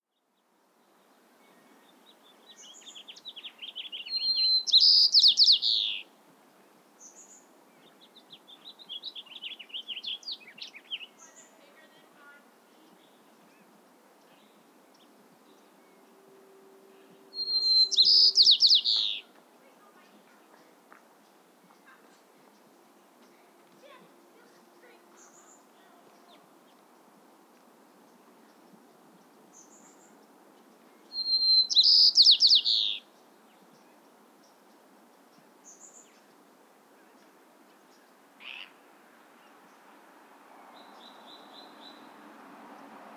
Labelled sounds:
White-crowned Sparrow (Zonotrichia leucophrys)
- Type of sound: song
- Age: adult
- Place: Morro Bay Water Access (near Morro Bay), San Luis Obispo County, California, United States
- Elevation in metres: 10
- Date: 2020-03-21 17:48
- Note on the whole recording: Bird singing next to the bay, about 5 feet from ground in a bush, about 30 feet away. (iXY Röde cardioid stereo mic, iphone 5s, Röde Rec app)